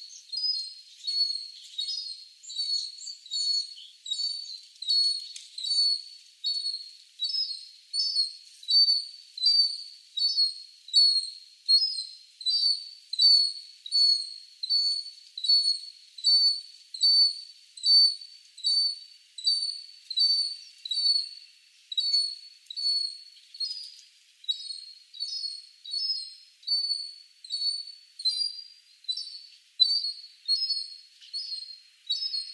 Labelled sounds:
Lesser Black-backed Gull (Larus fuscus)
- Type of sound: begging call